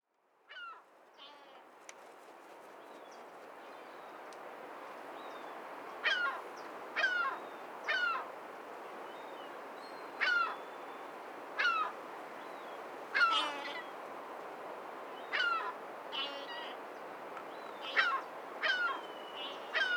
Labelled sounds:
Kelp Gull (Larus dominicanus)
- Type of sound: call
- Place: Humedal de Mantagua, Valparaiso, Región de Valparaíso, Chile
- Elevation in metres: 10
- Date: 2022-04-09 15:30
- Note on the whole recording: 220409_002 Gaviota Dominicana Full.wav